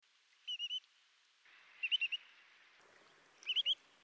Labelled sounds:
Terek Sandpiper (Xenus cinereus)
- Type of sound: call, flight call
- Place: 碧海金沙, Fengxian, Shanghai, Shanghai, China
- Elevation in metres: 0
- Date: 2023-08-26 7:01